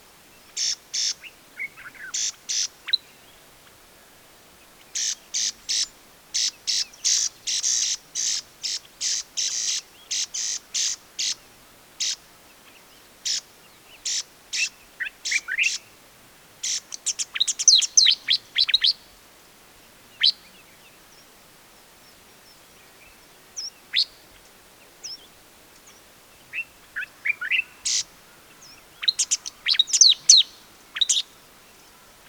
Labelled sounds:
Singing Cisticola (Cisticola cantans)